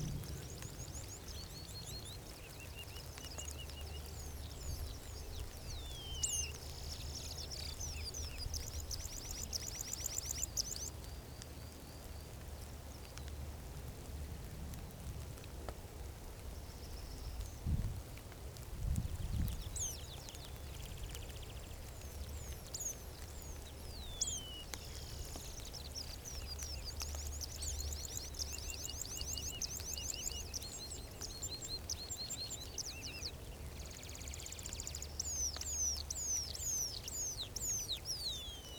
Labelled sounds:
Red-throated Pipit (Anthus cervinus)